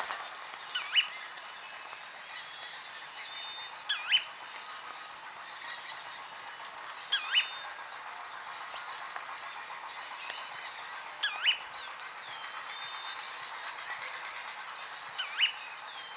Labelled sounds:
Brownish Elaenia (Elaenia pelzelni)
- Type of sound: song
- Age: adult
- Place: Puerto Hamburgo, Riberalta, Beni, Bolivia
- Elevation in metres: 130
- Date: 2023-09-19 07:35